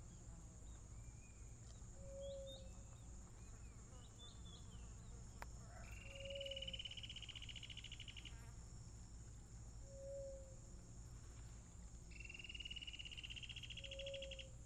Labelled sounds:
Amazonian Streaked Antwren (Myrmotherula multostriata)